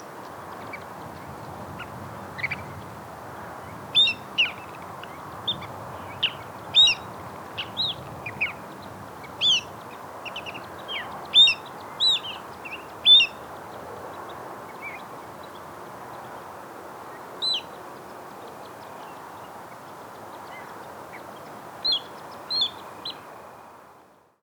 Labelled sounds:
Black-winged Stilt (Himantopus himantopus)
- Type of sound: call